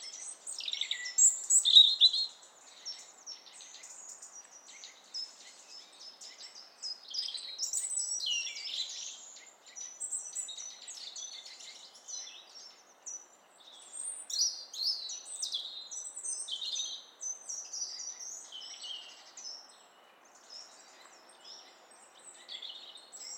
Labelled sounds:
European Robin (Erithacus rubecula)
- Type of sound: song